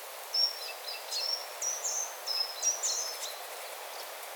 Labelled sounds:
Short-toed Treecreeper (Certhia brachydactyla)
- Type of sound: song
- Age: adult
- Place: Maranhão Dam, Avis, Portalegre, Portugal
- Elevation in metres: 130
- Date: 2023-12-13 10:45